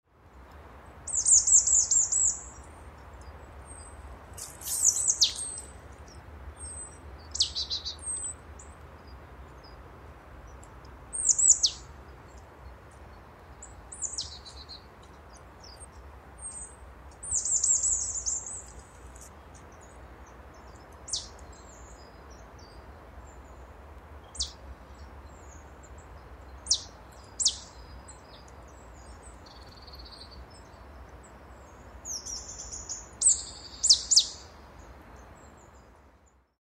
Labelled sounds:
Marsh Tit (Poecile palustris)
- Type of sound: call
- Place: Netherlands Haagse Bos O, Den Haag, ZH, Netherlands
- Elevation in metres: 2
- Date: 2011-02-25 10:20